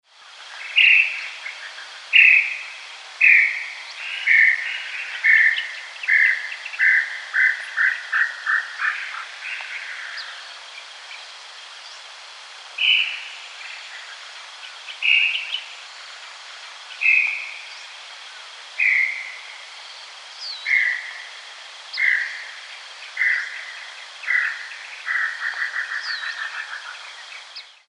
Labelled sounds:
Tataupa Tinamou (Crypturellus tataupa)
- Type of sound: song
- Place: Acambuco, Tartagal, Salta, Argentina
- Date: 2005-03-23